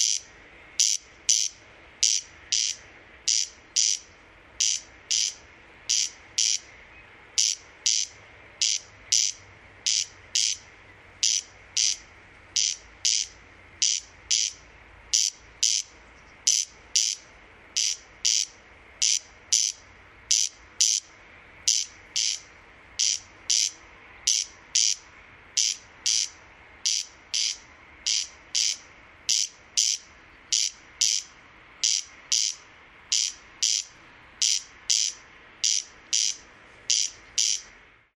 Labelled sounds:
Corn Crake (Crex crex)
- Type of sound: song